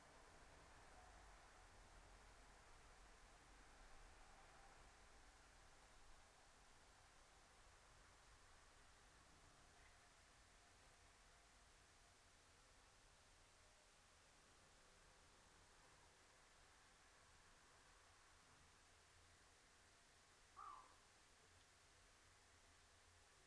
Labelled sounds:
Eurasian Bittern (Botaurus stellaris)
- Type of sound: nocturnal flight call